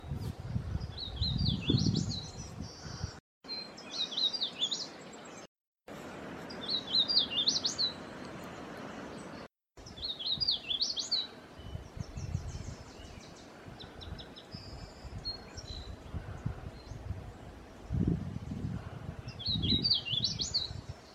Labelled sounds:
Hooded Warbler (Setophaga citrina)
- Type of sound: song
- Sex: male
- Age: adult
- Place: San Francisco Peninsula (near Pacifica), San Mateo County, California, United States
- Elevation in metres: 50
- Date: 2020-05-13 10:00
- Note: Four clips concatonated